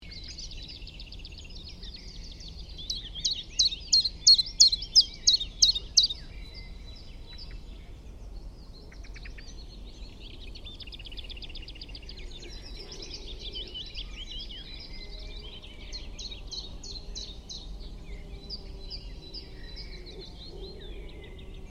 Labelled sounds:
Common Chiffchaff (Phylloscopus collybita)
- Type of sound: song
- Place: Mörkö, Södermanland, Sweden
- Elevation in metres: 0
- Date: 2018-05-12 09:01